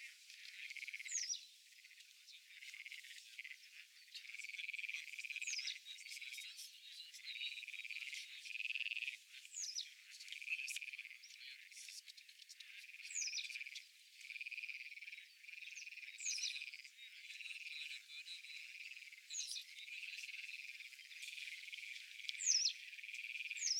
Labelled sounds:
Citrine Wagtail (Motacilla citreola)
- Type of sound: call